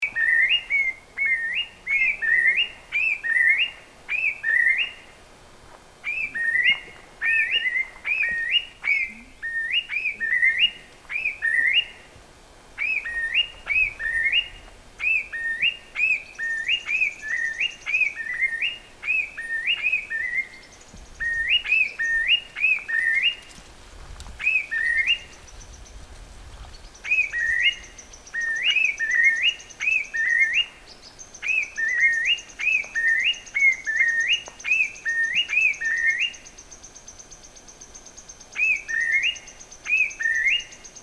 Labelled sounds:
Mount Victoria Babax (Pterorhinus woodi)
- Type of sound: song
- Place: Mount Victoria, Myanmar
- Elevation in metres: 2500
- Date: 2011-01-15 11:00